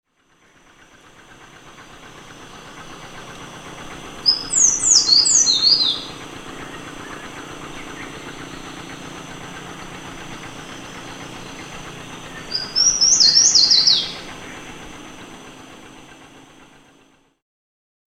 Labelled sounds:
Limestone Leaf Warbler (Phylloscopus calciatilis)
- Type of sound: song
- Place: Ba Be, Vietnam
- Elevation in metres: 150